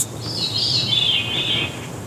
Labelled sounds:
Veery (Catharus fuscescens)
- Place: Milton, Regional Municipality of Halton, Ontario, Canada
- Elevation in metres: 320
- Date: 2021-05-22 18:30
- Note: Please help ID. In deep woods, this almost sounded with quite a bit of echo from a nearby lake